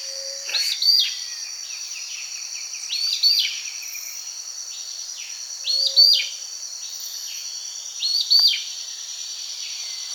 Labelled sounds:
Dot-backed Antbird (Hylophylax punctulatus)
- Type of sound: call